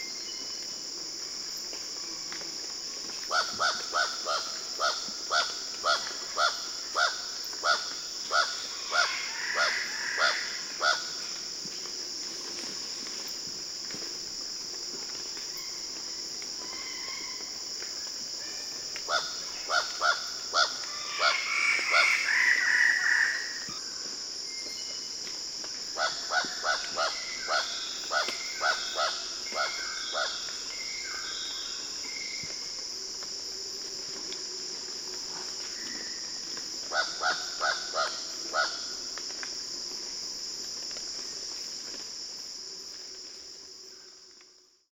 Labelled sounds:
Long-billed Crow (Corvus validus)
- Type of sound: call